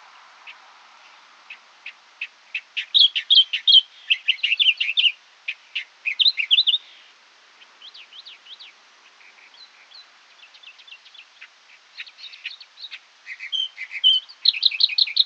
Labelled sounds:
Australian Reed Warbler (Acrocephalus australis)
- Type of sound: song